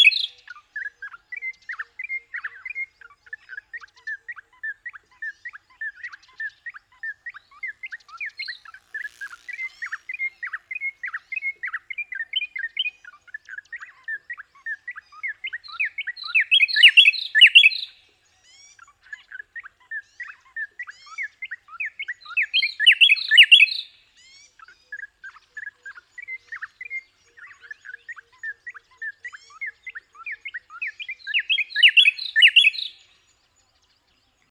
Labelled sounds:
White-browed Robin-Chat (Cossypha heuglini)
- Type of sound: song